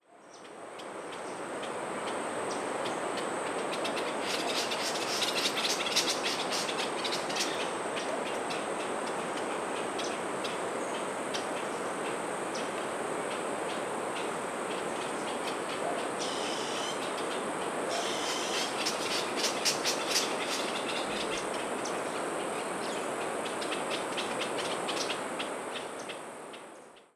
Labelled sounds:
Red-throated Ant Tanager (Habia fuscicauda)
- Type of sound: call
- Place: Réserve Biologique Tirimbina, Sarapiquí, Costa Rica
- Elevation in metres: 160
- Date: 2017-11-12 15:30